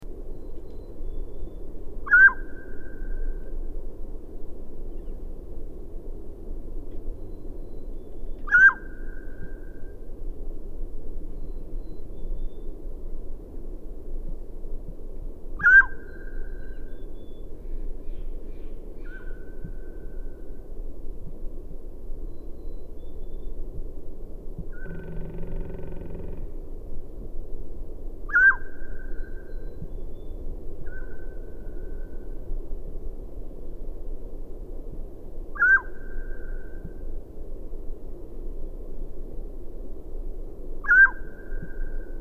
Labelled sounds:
Mountain Quail (Oreortyx pictus)
- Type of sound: call
- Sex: male
- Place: Granite Springs Rd, El Dorado County, California, United States
- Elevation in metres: 1700
- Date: 2015-03-15 07:32